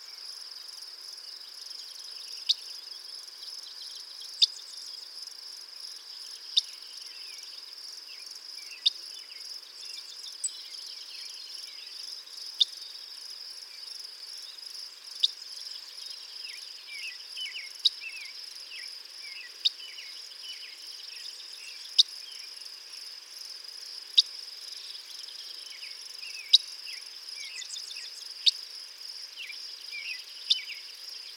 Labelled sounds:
Dickcissel (Spiza americana)